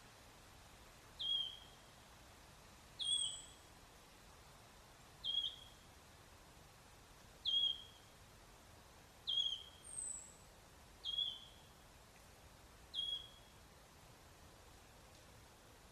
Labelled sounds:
Wood Warbler (Phylloscopus sibilatrix)
- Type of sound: call